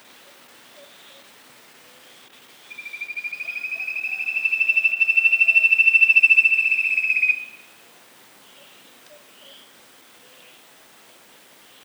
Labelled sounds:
Spot-backed Antshrike (Hypoedaleus guttatus)
- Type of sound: song